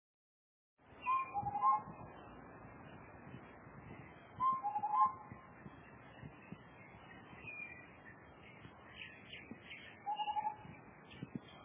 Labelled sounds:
Tropical Boubou (Laniarius major)
- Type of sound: call
- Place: Sigiria Forest, Nairobi, Kenya
- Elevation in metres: 1800
- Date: 2015-07-12 17:00